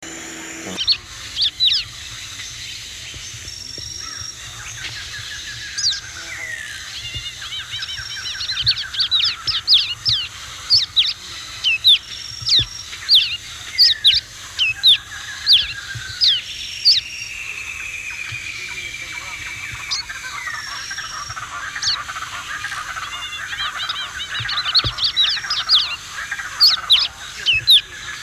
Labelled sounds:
Chestnut-bellied Seedeater (Sporophila castaneiventris)
- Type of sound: call
- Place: Explorama Lodge, Peru